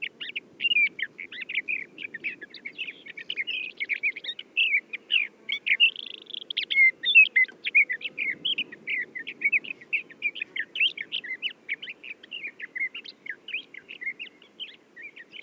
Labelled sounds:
Sage Thrasher (Oreoscoptes montanus)
- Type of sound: song